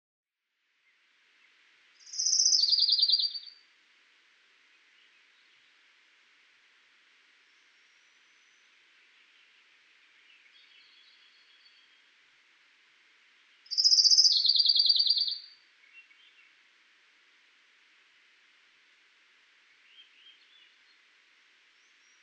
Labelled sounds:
Myrtle Warbler (Setophaga coronata)
- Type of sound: song
- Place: Healy, Denali, Alaska, United States
- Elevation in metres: 420
- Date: 2016-06-07 06:00